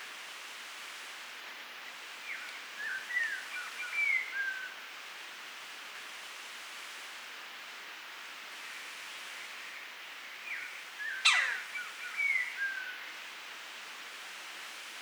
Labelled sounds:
Slate-colored Grosbeak (Saltator grossus)
- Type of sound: song
- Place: Rio Araguaia, Parque Estadual do Cantão, Pium, Tocantins, Brazil
- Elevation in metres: 170
- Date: 1999-09-22 11:52
- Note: DCB 280-17f